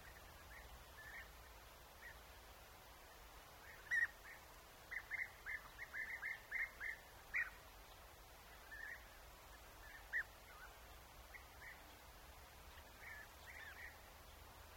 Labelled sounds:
European Bee-eater (Merops apiaster)